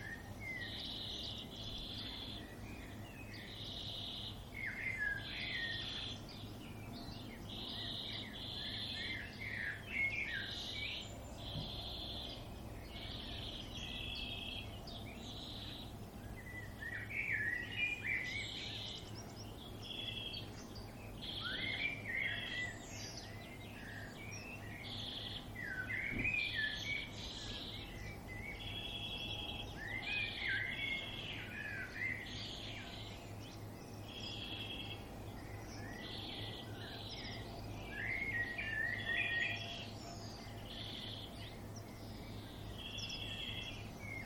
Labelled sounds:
European Greenfinch (Chloris chloris)